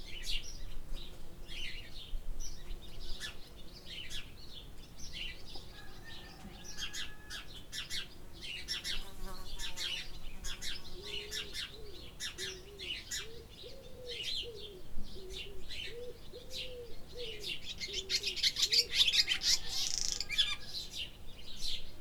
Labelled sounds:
Barn Swallow (Hirundo rustica)
- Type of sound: call